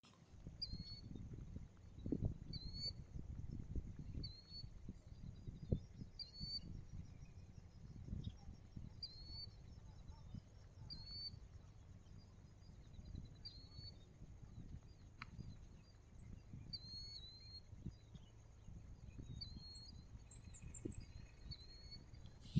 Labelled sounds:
Killdeer (Charadrius vociferus)
- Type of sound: call
- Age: adult
- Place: Hermosillo, Hermosillo Municipality, Sonora, Mexico
- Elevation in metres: 180
- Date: 2019-09-21 08:00
- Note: Llamando desde una de las lagunas al poniente de la ciudad de Hermosillo, comunes ahí todo el año